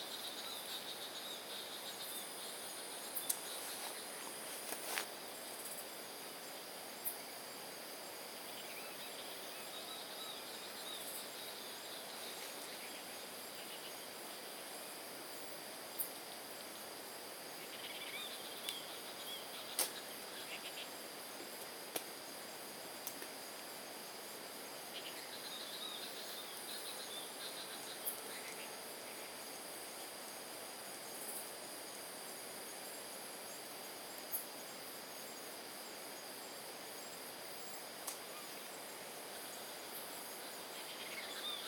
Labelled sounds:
Tropical Shearwater (Puffinus bailloni)
- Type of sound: call